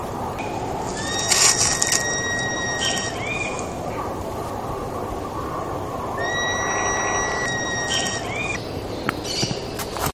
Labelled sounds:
Chaco Eagle (Buteogallus coronatus)
- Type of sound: song
- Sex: female, male
- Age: adult
- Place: Goiânia, Goiânia, State of Goiás, Brazil
- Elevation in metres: 800
- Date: 2022-06-25 09:00